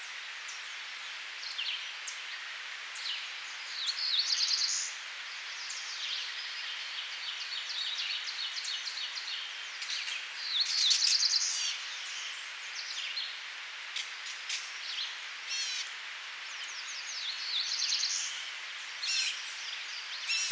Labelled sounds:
Cerulean Warbler (Setophaga cerulea)
- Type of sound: song